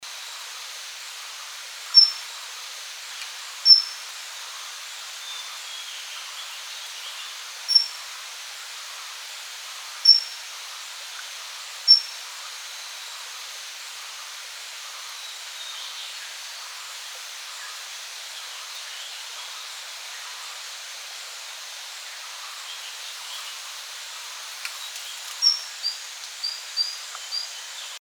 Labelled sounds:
Slaty-backed Forktail (Enicurus schistaceus)
- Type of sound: call, flight call
- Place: Ta Nung Valley, Da Lat, Vietnam
- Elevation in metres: 1200
- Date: 2014-03-07 08:34